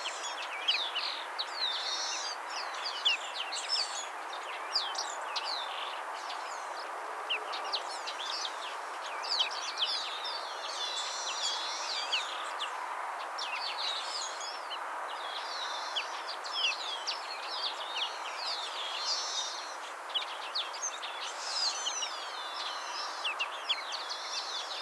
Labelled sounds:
Lesser Yellowlegs (Tringa flavipes)